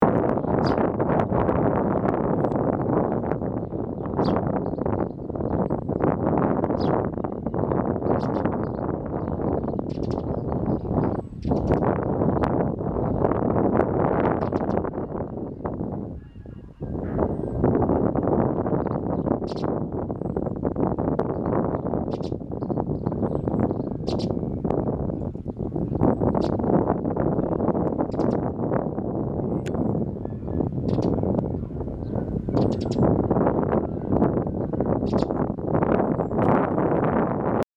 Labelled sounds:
Eurasian Tree Sparrow (Passer montanus)
- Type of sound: call
- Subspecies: montanus
- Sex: male
- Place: Toky, Pidvolochys'kyi district, Ternopil's'ka oblast, Ukraine
- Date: 2017-03-14 13:59